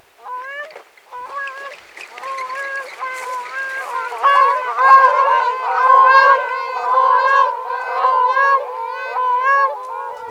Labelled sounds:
Grey Crowned Crane (Balearica regulorum)
- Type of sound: call, flight call
- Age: adult
- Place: Weru (near Kasuku), Ol Joro Orok, Nyandarua County, Kenya
- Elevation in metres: 2300
- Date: 2022-04-14 14:30
- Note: birds of a flock of 152 birds calling before taking flight